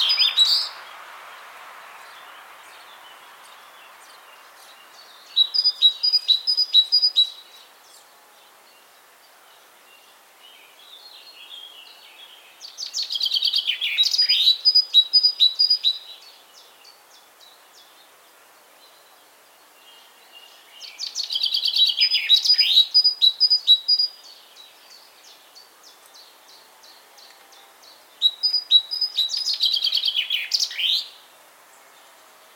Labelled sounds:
Great Tit (Parus major)
- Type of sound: song